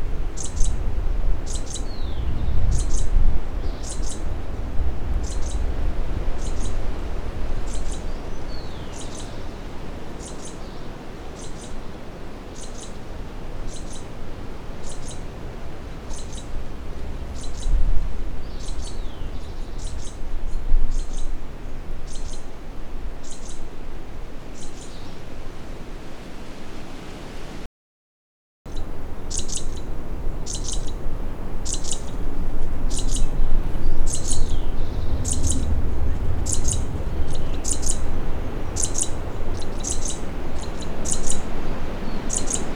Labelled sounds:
Lesser Violetear (Colibri cyanotus)
- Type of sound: song